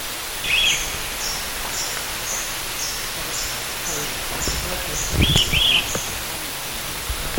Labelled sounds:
Bar-bellied Cuckooshrike (Coracina striata)
- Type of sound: call
- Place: Sabang, Palawan, Philippines
- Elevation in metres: 110
- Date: 2015-01-28 09:00